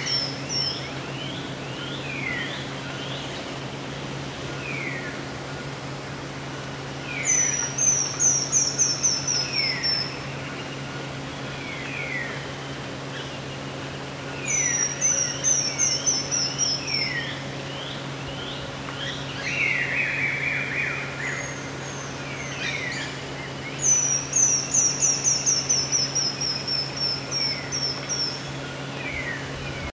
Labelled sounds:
White-eyed Stipplethroat (Epinecrophylla leucophthalma)
- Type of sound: song